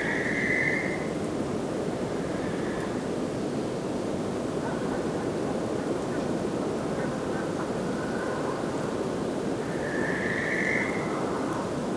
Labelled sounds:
Western Barn Owl (Tyto alba)